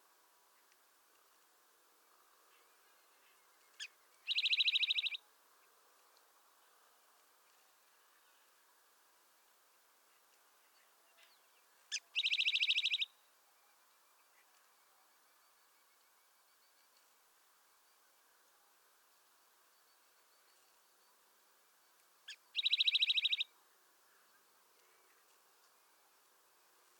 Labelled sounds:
Canyon Towhee (Melozone fusca)
- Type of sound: song